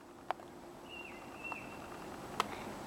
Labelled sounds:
Tufted Titmouse (Baeolophus bicolor)
- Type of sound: song
- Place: Massachusetts (near Concord), Middlesex County, Massachusetts, United States
- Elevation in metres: 50
- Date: 2017-01-20 09:00